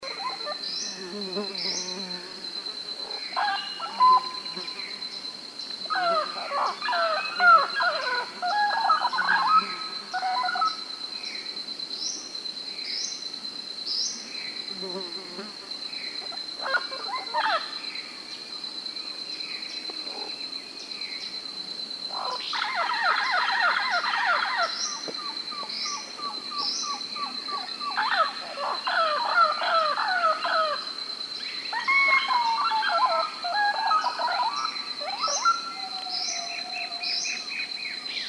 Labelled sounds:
Southern Mealy Amazon (Amazona farinosa)
- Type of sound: call, calls
- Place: Rio Doce State Forest Park, Minas Gerais, Brazil
- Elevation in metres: 260
- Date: 1998-10-25 07:30